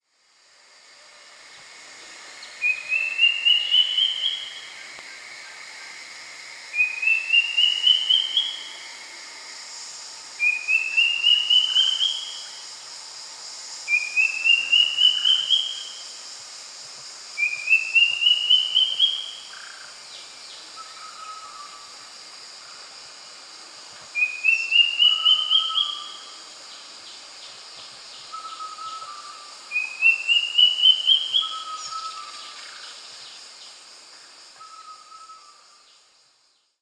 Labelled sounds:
Square-tailed Drongo-Cuckoo (Surniculus lugubris)
- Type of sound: song
- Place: Upper Plantation Area, Khao Nor Chu Chi, Thailand
- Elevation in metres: 170
- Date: 2014-05-16 17:30
- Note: Same bird as XC180196. Taxon does not have consensus. This recording assumes S.l. lugubris